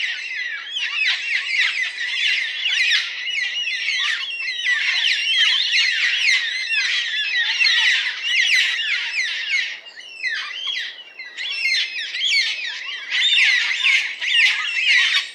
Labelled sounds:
Yellow-tailed Black Cockatoo (Zanda funerea)